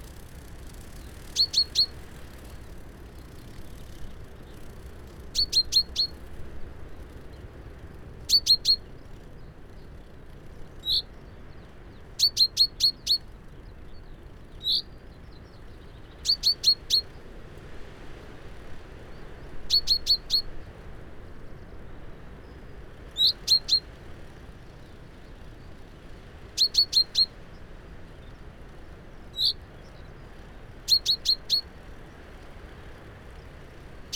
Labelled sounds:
Common Chaffinch (Fringilla coelebs)
- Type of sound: call